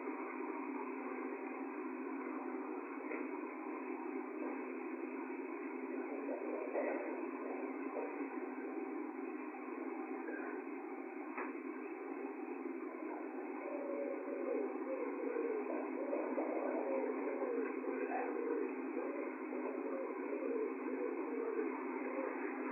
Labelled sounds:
Eurasian Collared Dove (Streptopelia decaocto)